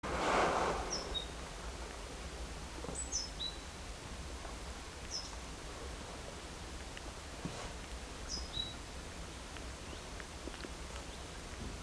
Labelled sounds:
Great Tit (Parus major)
- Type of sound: call
- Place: Damchik, Kamyzyaksky District, Astrakhan Oblast, Russian Federation
- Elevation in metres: -30
- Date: 2021-09-29 07:30